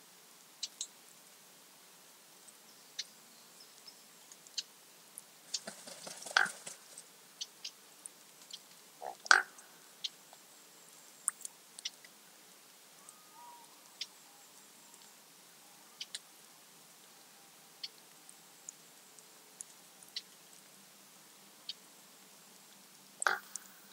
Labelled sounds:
Northern Raven (Corvus corax)
- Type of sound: call